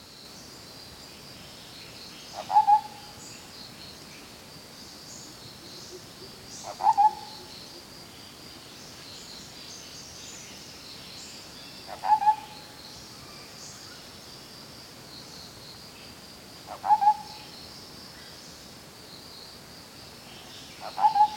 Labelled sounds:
Indian Scimitar Babbler (Pomatorhinus horsfieldii)
- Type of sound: duet, song
- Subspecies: travancoreensis
- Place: Kumily, Idukki, Kerala, India
- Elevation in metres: 900
- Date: 1998-12-18 07:45
- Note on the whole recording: Two birds duetting a few m above ground in smaller trees